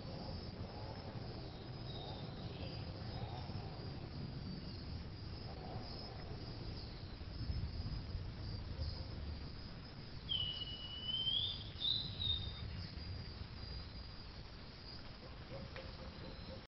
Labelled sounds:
Northern Schiffornis (Schiffornis veraepacis)
- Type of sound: song